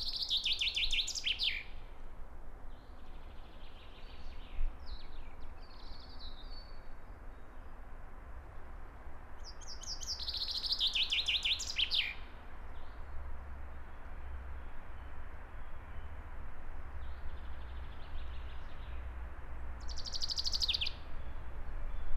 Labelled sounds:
Common Chaffinch (Fringilla coelebs)
- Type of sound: song